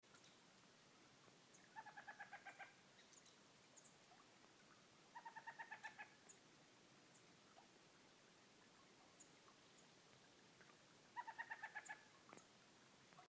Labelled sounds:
Elegant Trogon (Trogon elegans)
- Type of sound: call
- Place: Patagonia Lake State Park, Santa Cruz County, Arizona, United States
- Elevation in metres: 1200
- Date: 2015-12-19 09:00